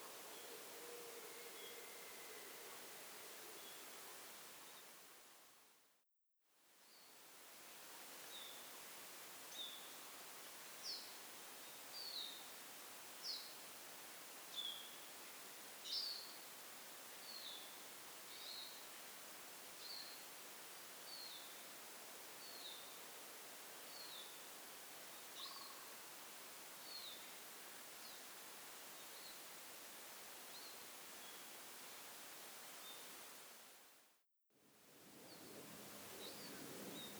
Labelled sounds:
Eurasian Siskin (Spinus spinus)